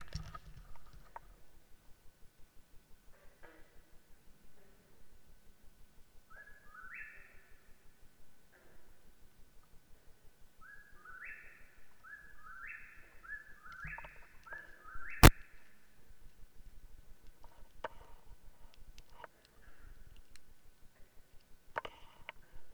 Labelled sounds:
Eastern Whip-poor-will (Antrostomus vociferus)
- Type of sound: song
- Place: Harris Township (near Petersburg), Centre County, Pennsylvania, United States
- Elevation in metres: 550
- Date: 2019-07-11 22:30